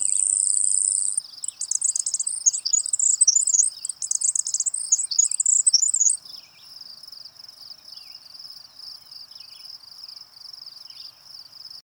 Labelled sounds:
Grasshopper Sparrow (Ammodramus savannarum)